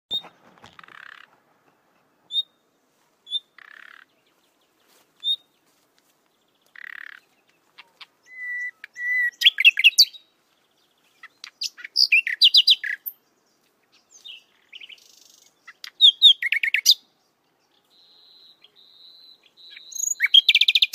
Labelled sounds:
Common Nightingale (Luscinia megarhynchos)
- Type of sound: aberrant
- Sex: male
- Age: adult
- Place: Skikda, Skikda, Skikda Province, Algeria
- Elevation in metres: 120
- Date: 2020-06-11 17:30
- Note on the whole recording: Rossignol philomèle (Luscinia megarhynchos)